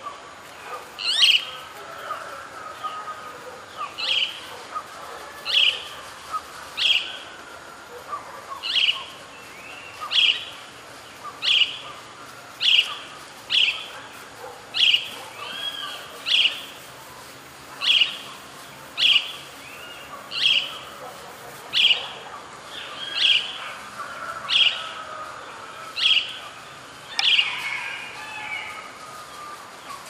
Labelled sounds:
Boat-billed Flycatcher (Megarynchus pitangua)